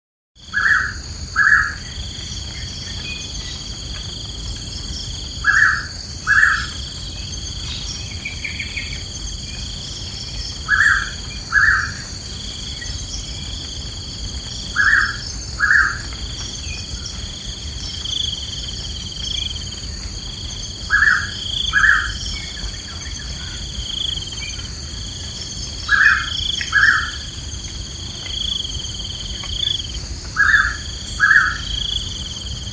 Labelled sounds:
Blue-winged Pitta (Pitta moluccensis)
- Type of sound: song
- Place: Kranji Marshes, Singapore
- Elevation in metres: 0
- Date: 2020-06-20 08:00